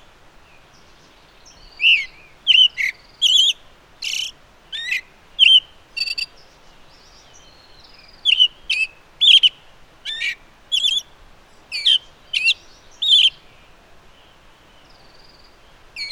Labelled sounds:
Austral Thrush (Turdus falcklandii)
- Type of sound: song